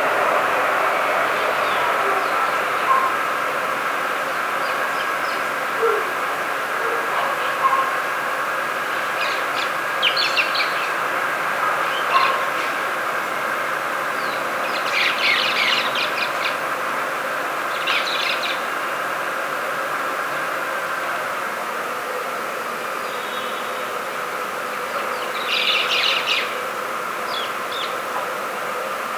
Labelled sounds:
Social Flycatcher (Myiozetetes similis)